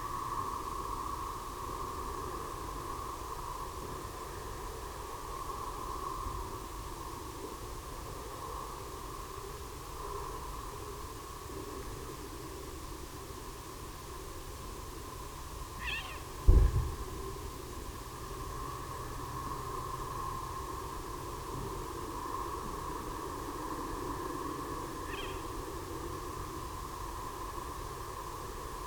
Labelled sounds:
Long-eared Owl (Asio otus)